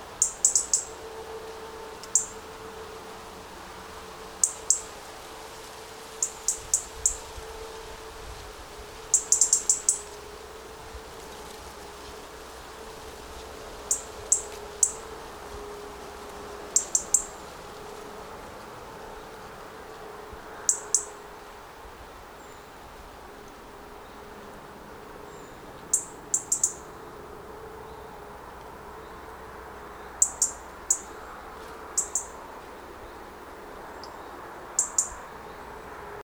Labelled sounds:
European Robin (Erithacus rubecula)
- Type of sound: alarm call